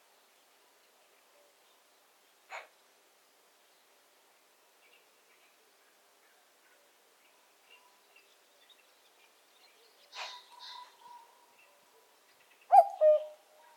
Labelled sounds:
Common Cuckoo (Cuculus canorus)